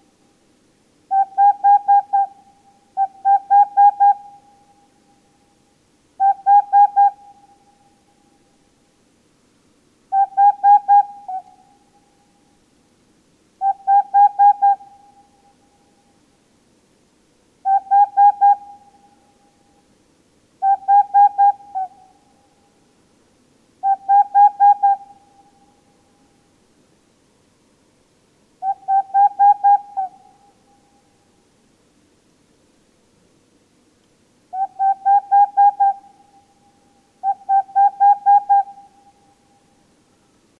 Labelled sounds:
Boreal Owl (Aegolius funereus)
- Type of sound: song